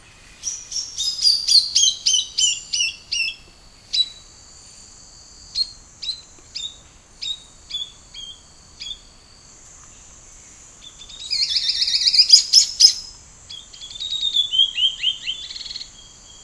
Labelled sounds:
Black-tailed Leaftosser (Sclerurus caudacutus)
- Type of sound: song
- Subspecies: brunneus
- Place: Napo Wildlife Center, Orellana, Ecuador
- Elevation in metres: 300
- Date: 2011-06-18 14:45